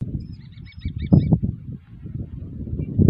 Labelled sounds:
Common Kestrel (Falco tinnunculus)
- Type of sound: call
- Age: adult
- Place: Oldonyosambu, Arusha, Tanzania
- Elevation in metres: 1800
- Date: 2020-10-18 12:54
- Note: a adult calling on top of a tree with a young bird nearby which was occasionally giving begging calls